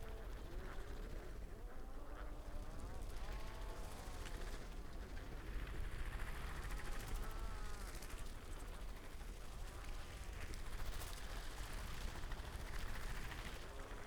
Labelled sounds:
Atlantic Puffin (Fratercula arctica)
- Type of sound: call